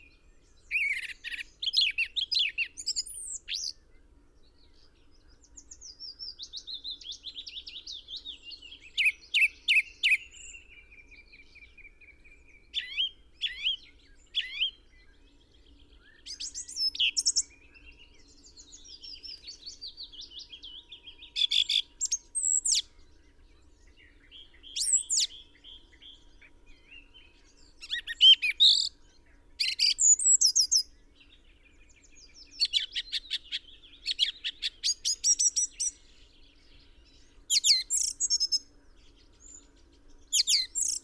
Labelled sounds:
Song Thrush (Turdus philomelos)
- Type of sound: song